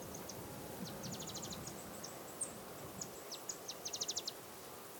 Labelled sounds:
Botteri's Sparrow (Peucaea botterii)
- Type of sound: song
- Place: Green Valley, Pima County, Arizona, United States
- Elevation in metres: 1100
- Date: 2015-09-08 11:30
- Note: Recording amplified 4x and filtered. Singing from low arid scrub vegetation. This is the "bouncing ball" portion of the song